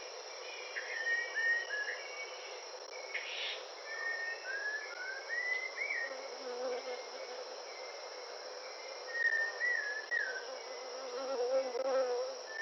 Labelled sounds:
Rufous-tailed Shama (Copsychus pyrropygus)
- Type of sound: song